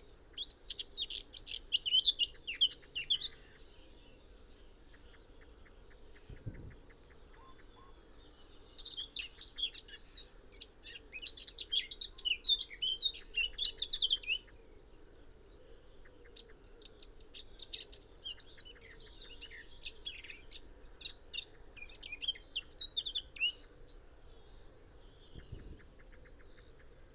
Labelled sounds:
Eurasian Blackcap (Sylvia atricapilla)